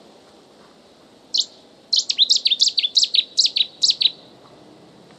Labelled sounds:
Cetti's Warbler (Cettia cetti)
- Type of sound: song
- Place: Srmin, Ankaran, Koper, Slovenia
- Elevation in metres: 10
- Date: 2016-03-20 11:00